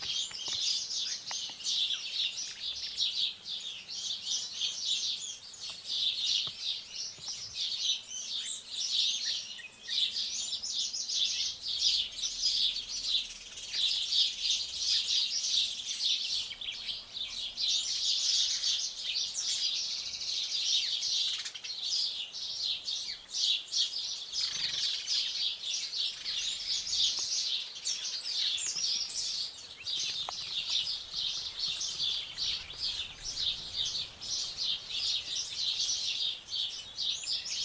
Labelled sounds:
House Sparrow (Passer domesticus)